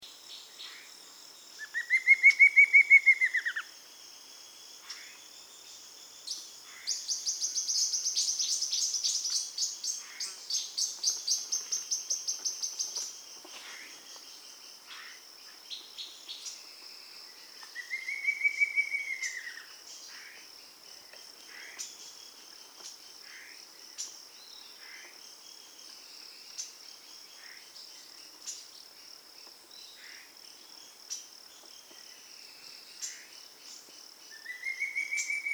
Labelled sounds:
Spot-breasted Antvireo (Dysithamnus stictothorax)
- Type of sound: call, song
- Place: Ubatuba, SP. Folha Seca, Brazil
- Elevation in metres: 10
- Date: 2002-06-11 09:12
- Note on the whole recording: lowland humid forest